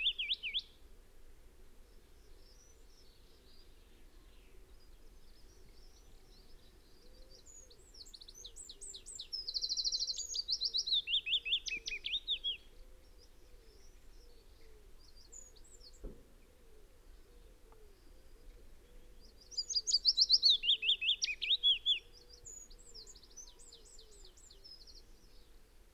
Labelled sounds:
Willow Warbler (Phylloscopus trochilus)
- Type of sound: song